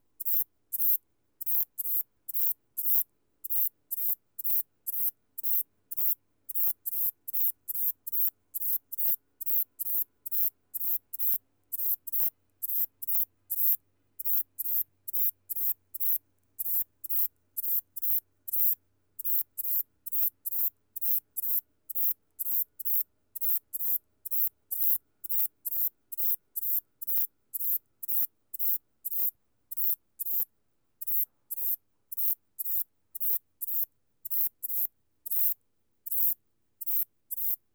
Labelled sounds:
Ephippiger diurnus
- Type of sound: calling song
- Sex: male
- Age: adult
- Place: Posbank, Netherlands
- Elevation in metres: 90
- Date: 1993-09-10
- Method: studio recording
- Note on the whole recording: m,roep, geen lamp, 20,5°C, setting:2,5